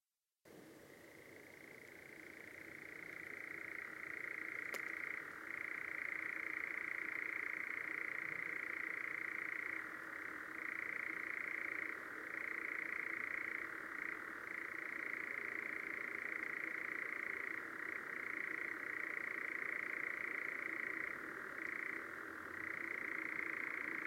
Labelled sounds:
European Nightjar (Caprimulgus europaeus)
- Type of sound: sound and wing- clapping
- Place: Bzenec, Bzenecka doubrava, Southern Moravia, Czech Republic
- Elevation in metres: 205
- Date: 2008-06-19 01:00